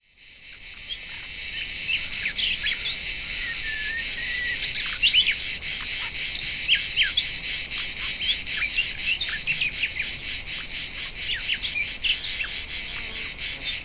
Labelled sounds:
Common Nightingale (Luscinia megarhynchos)
- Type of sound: song
- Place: Arrondissement d'Istres (near Istres), Bouches-du-Rhône, Provence-Alpes-Côte d'Azur, France
- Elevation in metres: 30
- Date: 2021-08-03 13:30